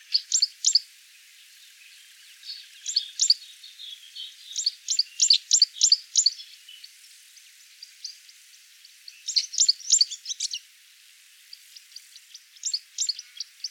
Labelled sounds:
Tawny-flanked Prinia (Prinia subflava)
- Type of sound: call
- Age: adult
- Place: Moqhaka Local Municipality, Northern Free State, Free State, South Africa
- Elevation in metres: 1300
- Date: 2020-03-13 16:00
- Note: Bird calling from one piece of grass to the next